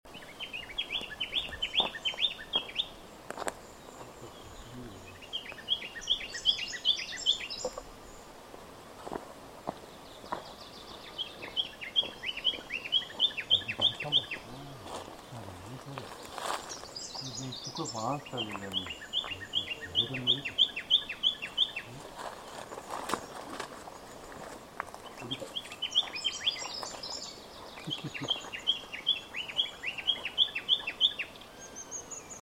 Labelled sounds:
Dark Newtonia (Newtonia amphichroa)
- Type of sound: song, voices
- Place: Mantadia National Park, Moramanga, Toamasina, Madagascar
- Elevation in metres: 950
- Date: 2014-11-14 10:00